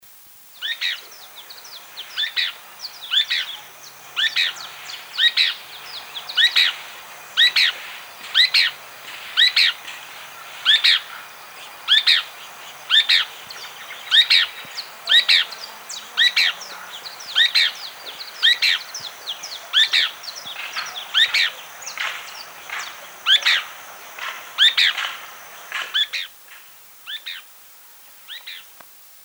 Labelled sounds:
Pale-breasted Spinetail (Synallaxis albescens)
- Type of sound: song
- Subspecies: occipitalis
- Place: Veredas Cayapal/Buenavista/Anatoli (Puerto Lleras-Cachipay), La Mesa, Cundinamarca, Colombia
- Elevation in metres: 1650
- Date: 2000-05-31